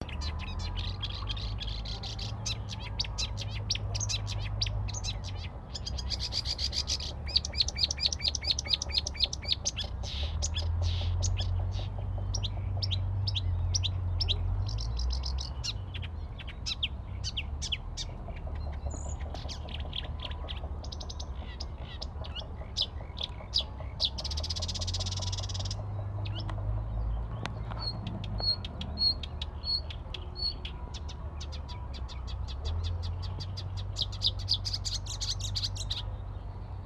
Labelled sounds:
Marsh Warbler (Acrocephalus palustris)
- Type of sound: song
- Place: Mykolaiv, Mykolaivs'kyi district, Lviv Oblast, Ukraine
- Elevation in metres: 280
- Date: 2023-05-16 20:00